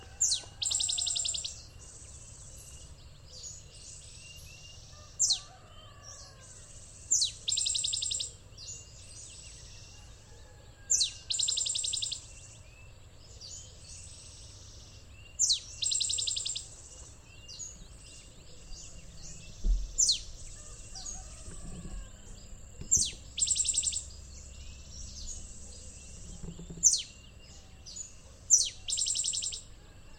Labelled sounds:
Black-chested Sparrow (Peucaea humeralis)
- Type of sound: song
- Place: Presa de los carros, Chietla, Puebla, Mexico
- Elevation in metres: 1100
- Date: 2016-07-14 07:30